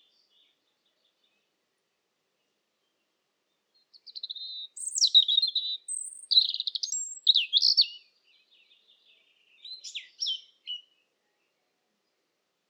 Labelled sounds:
European Robin (Erithacus rubecula)
- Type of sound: song